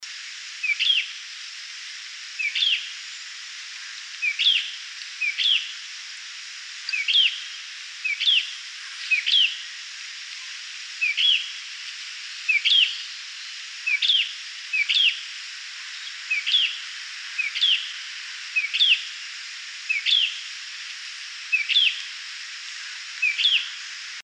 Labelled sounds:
Brown Bullfinch (Pyrrhula nipalensis)
- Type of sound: call
- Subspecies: waterstradti
- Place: High Pines garden, Fraser's Hill, Pahang, Malaysia
- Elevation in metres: 1300
- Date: 1987-02-03 16:00